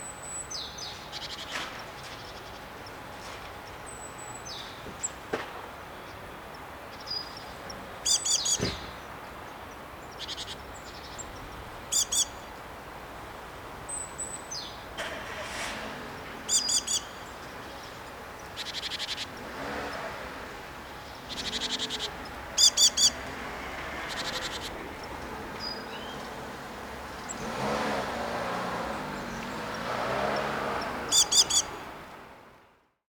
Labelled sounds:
Great Tit (Parus major)